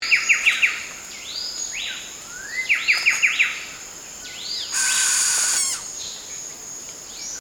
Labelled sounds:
Yellow-throated Woodpecker (Piculus flavigula)
- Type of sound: call
- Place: Shiripuno Amazon Lodge, Huaorani reserve, border of Orellana and Pastaza, Ecuador
- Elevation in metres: 210